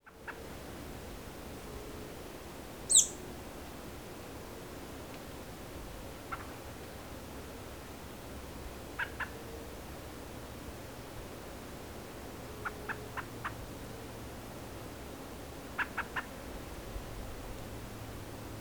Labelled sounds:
Rufous-bellied Thrush (Turdus rufiventris)
- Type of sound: call
- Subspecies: rufiventris
- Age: adult
- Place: Serra dos Cocais, Valinhos, São Paulo, Brazil
- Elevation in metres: 800
- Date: 2020-07-05 07:30